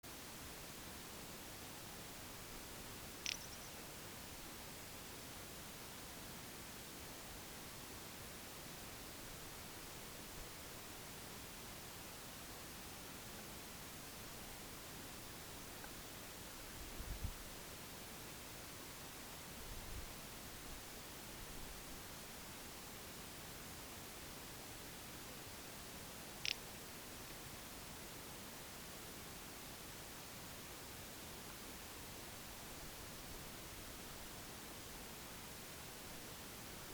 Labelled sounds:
Little Bustard (Tetrax tetrax)
- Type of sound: song
- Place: Apanasenkovskiy rayon, Stavropolskiy kray, Russian Federation
- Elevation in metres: 10
- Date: 2017-04-16 04:00